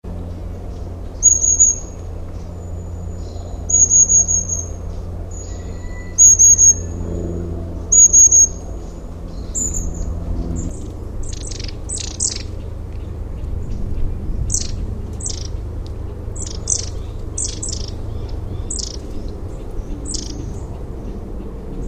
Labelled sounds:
Long-tailed Tit (Aegithalos caudatus)
- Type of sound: call
- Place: Iseo, Provincia di Brescia, Lombardia, Italy
- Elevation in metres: 190
- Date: 2015-09-02 11:30